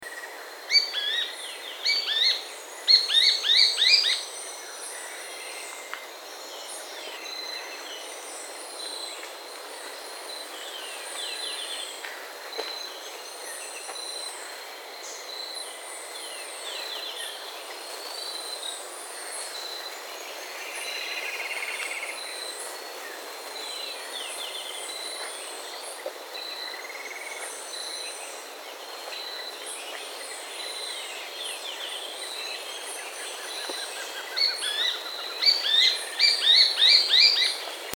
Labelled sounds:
Stripe-breasted Spinetail (Synallaxis cinnamomea)
- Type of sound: song
- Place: Parque Nacional Yacambú, Lara, Venezuela
- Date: 2007-01-14 07:00